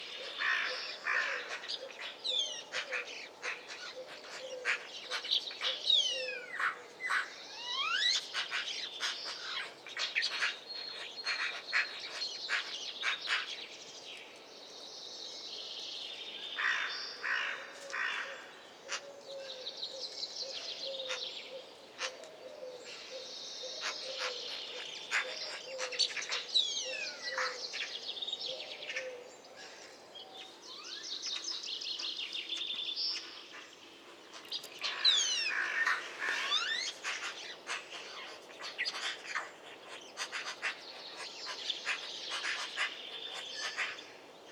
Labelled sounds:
Eurasian Magpie (Pica pica)
- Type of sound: song
- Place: Ville-d'Avray, Hauts-de-Seine, Île-de-France, France
- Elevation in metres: 130
- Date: 2020-03-28 10:00